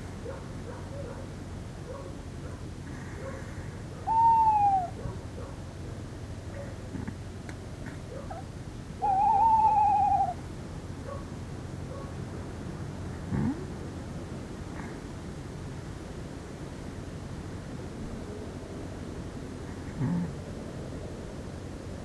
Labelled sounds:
Tawny Owl (Strix aluco)
- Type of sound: song